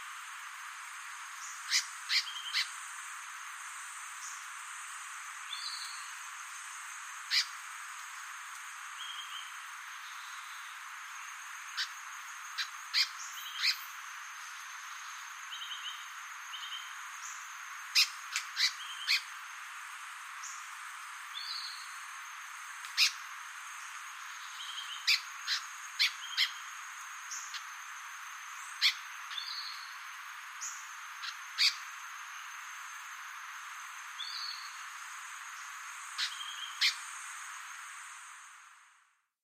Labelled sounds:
Grey-hooded Flycatcher (Mionectes rufiventris)
- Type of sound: call
- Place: Green Trail, Reserva Ecológica de Guapiaçu, RJ, Brazil
- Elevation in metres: 170
- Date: 2015-10-10 11:10